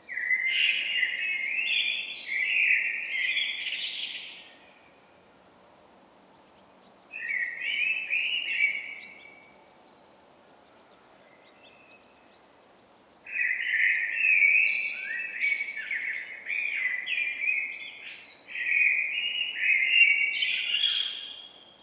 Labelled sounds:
Common Blackbird (Turdus merula)